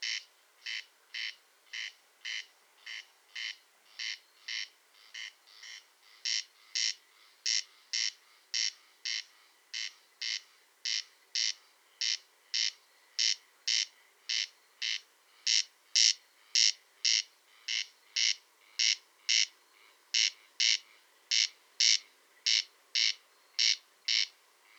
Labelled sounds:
Corn Crake (Crex crex)
- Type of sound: song